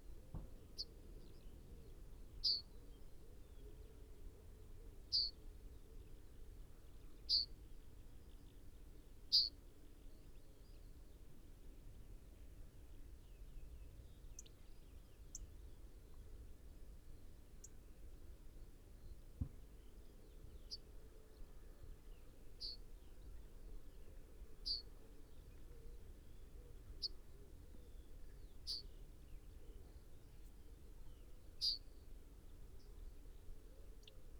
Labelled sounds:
Yellowhammer (Emberiza citrinella)
- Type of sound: call